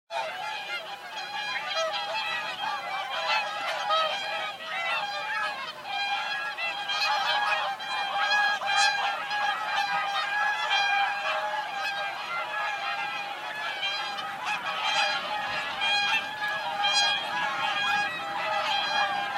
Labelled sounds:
Whooper Swan (Cygnus cygnus)
- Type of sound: call, song
- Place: Fiil Sø, Denmark
- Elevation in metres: 0
- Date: 2014-01-31